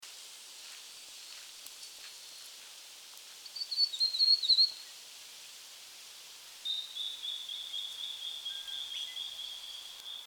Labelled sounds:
Scarlet Robin (Petroica boodang)
- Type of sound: song
- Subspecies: boodang
- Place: Anglesea Heath, Surf Coast Shire, Victoria, Australia
- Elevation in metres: 70
- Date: 2015-10-16 11:22